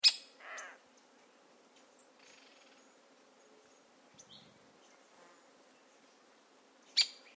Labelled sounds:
Squirrel Cuckoo (Piaya cayana)
- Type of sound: call
- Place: Estacion biologica de Chamela, Jalisco, Mexico
- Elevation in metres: 60
- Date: 2014-02-17 10:00
- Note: It was seen with another conspecific foraging in a subdeciduous forest